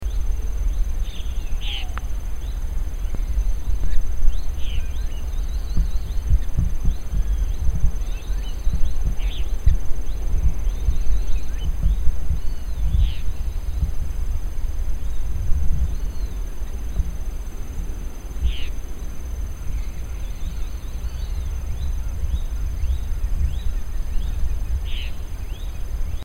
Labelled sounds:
Grey-breasted Martin (Progne chalybea)
- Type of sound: flight call
- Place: Monte Alegre, Telêmaco Borba, Paraná, Brazil
- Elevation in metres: 850
- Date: 2011-10-12 10:00
- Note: FNJV 29940 - Casa da Floresta